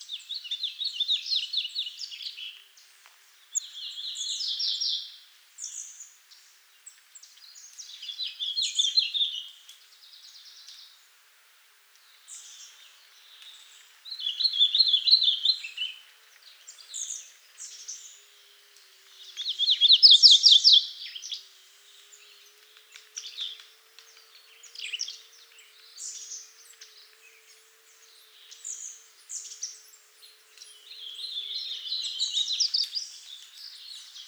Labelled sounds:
Painted Whitestart (Myioborus pictus)
- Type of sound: song